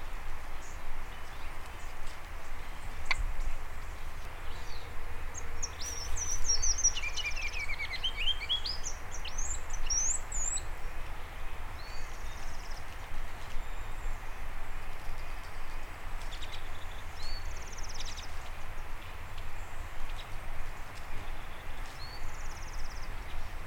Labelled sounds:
Ruby-crowned Kinglet (Corthylio calendula)